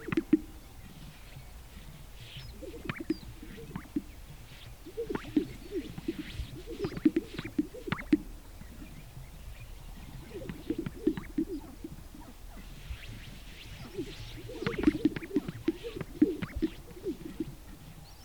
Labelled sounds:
Sage Grouse (Centrocercus urophasianus)
- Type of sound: song